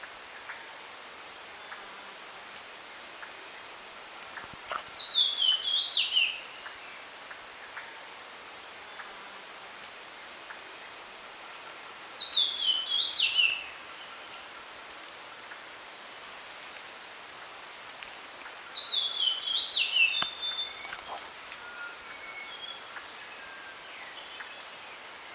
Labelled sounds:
Tessmann's Flycatcher (Muscicapa tessmanni)
- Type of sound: song
- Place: Atewa, Eastern, Ghana
- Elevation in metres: 540
- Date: 2018-04-08 09:00
- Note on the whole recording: Single individual 15 meters overhead in dense foliage of trees